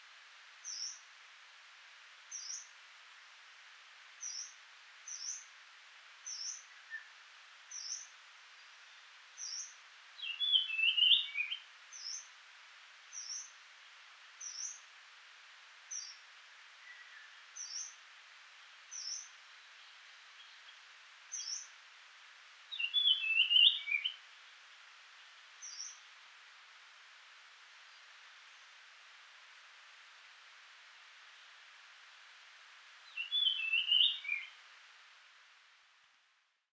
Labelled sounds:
Brown-cheeked Fulvetta (Alcippe poioicephala)
- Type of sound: song